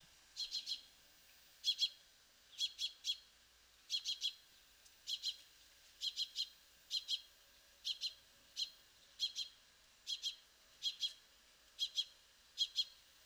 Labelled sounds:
House Finch (Haemorhous mexicanus)
- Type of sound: begging call
- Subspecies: mexicanus
- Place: Lomas de Bezares Miguel Hidalgo Mexico city, Mexico
- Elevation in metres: 2500
- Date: 2019-06-15 19:00